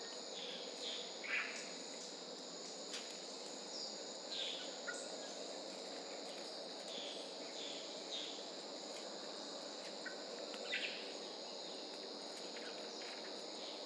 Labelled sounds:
Black-faced Antthrush (Formicarius analis)
- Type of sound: song